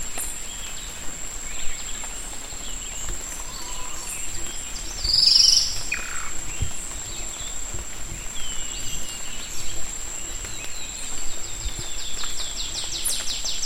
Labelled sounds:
Bay Wren (Cantorchilus nigricapillus)